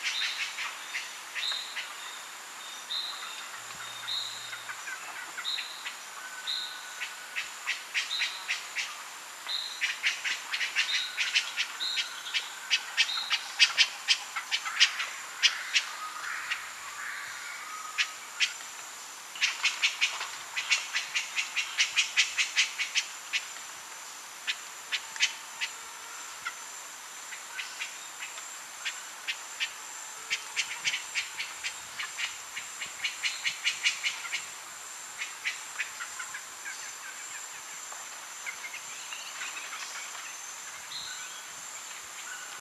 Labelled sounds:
Red-crowned Ant Tanager (Habia rubica)